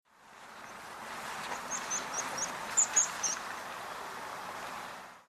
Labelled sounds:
Meadow Pipit (Anthus pratensis)
- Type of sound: alarm call
- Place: Colina do Sagrado Coração de Jesus, São Vicente (near Braga), Braga, Braga, Portugal
- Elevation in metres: 240
- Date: 2020-01-21 16:53